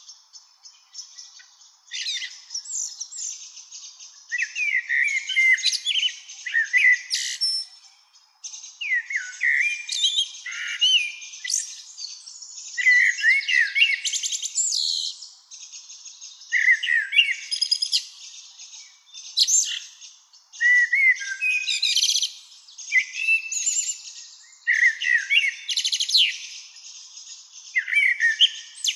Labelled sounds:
Common Blackbird (Turdus merula)